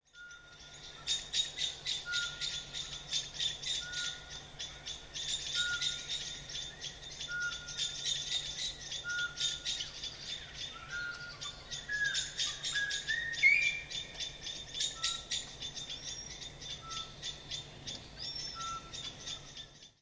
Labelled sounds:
Eurasian Pygmy Owl (Glaucidium passerinum)
- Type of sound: call, song, female srieh call
- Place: Dresden, Sachsen, Germany
- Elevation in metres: 260
- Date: 2023-03-02 18:08